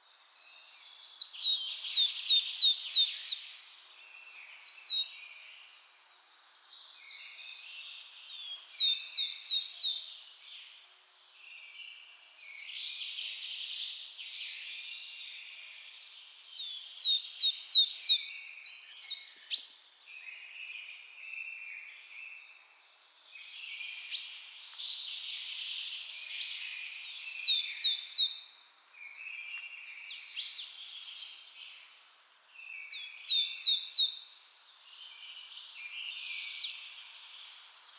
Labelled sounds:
Willow Tit (Poecile montanus)
- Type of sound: song